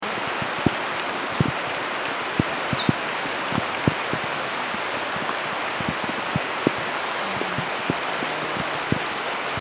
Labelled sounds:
Scarlet-thighed Dacnis (Dacnis venusta)
- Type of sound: call
- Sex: female
- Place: Wilson Botanical Garden, Las Cruces, Puntaneras, Costa Rica
- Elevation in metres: 1200
- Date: 2019-07-26 07:00